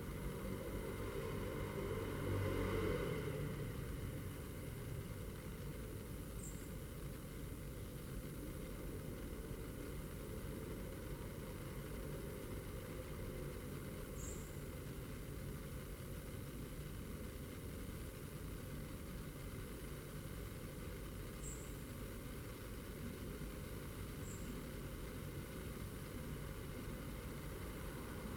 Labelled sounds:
Common Blackbird (Turdus merula)